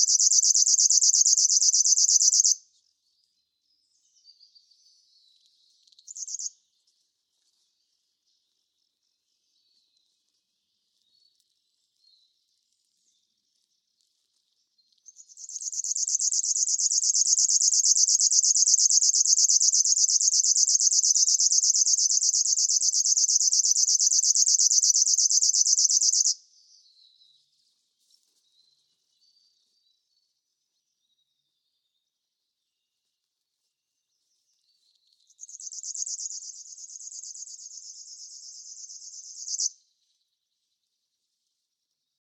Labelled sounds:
River Warbler (Locustella fluviatilis)
- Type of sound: song